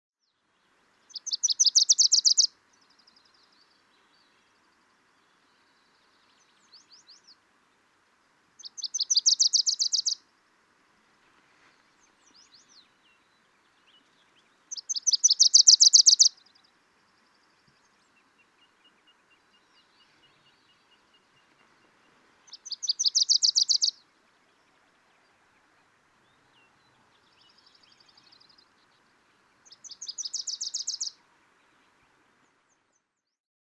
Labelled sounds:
Wilson's Warbler (Cardellina pusilla)
- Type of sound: song
- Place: Teller road, Nome, Alaska, United States
- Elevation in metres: 10
- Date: 2016-06-01 08:00